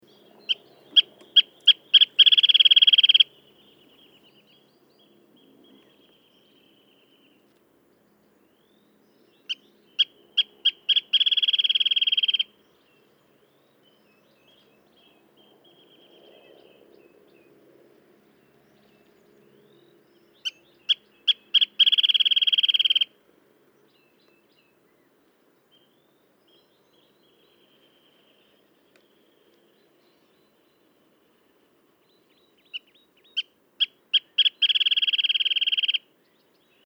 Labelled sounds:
Wrentit (Chamaea fasciata)
- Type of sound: song
- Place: upper Mix Canyon Rd, Solano County, California, United States
- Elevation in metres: 650
- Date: 2016-03-24 06:08